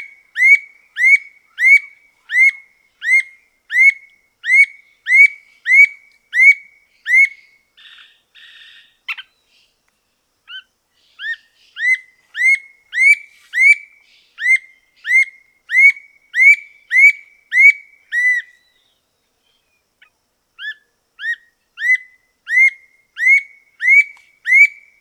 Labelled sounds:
White-eyed Attila (Attila bolivianus)